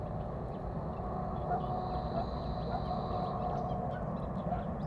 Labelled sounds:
Savi's Warbler (Locustella luscinioides)
- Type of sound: song
- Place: Mykolaiv, Mykolaivs'kyi district, Lviv Oblast, Ukraine
- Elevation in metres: 280
- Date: 2023-07-11 20:30